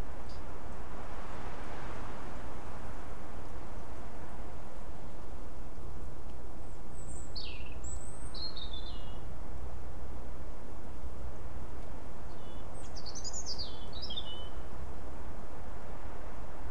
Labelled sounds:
European Robin (Erithacus rubecula)
- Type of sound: song